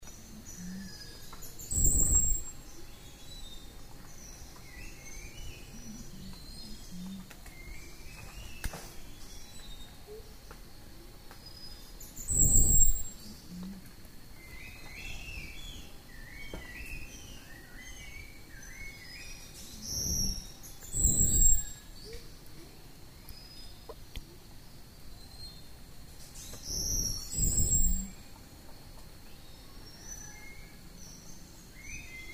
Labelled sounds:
Sulawesi Bush Warbler (Locustella castanea)
- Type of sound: song
- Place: Gunung Ambang, Sulawesi, Indonesia
- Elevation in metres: 1300
- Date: 2011-08-17 07:10